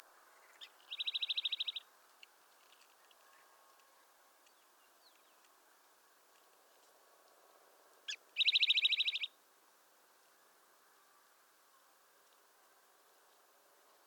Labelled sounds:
Canyon Towhee (Melozone fusca)
- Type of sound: song
- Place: Tláhuac (near Mexico City), Mexico City, Mexico
- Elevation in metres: 2200
- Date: 2022-03-03 08:30